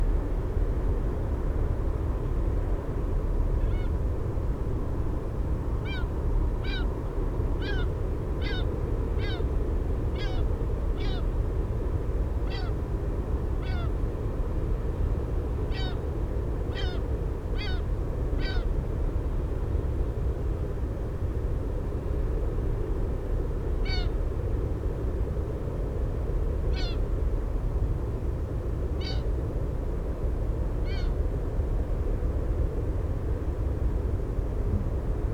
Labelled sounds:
Audouin's Gull (Ichthyaetus audouinii)
- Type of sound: nocturnal flight call
- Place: Devesa de L'Albufera, Valencia, Spain
- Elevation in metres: 0
- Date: 2022-02-09 22:30